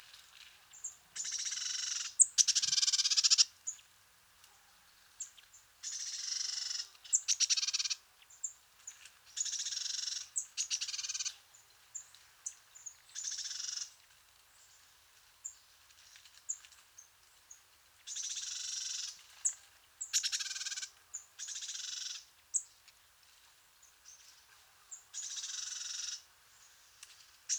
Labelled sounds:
Bridled Titmouse (Baeolophus wollweberi)
- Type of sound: call
- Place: San Augustin Etla, camino al bosque, Mexico
- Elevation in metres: 1900
- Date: 2021-02-06 09:30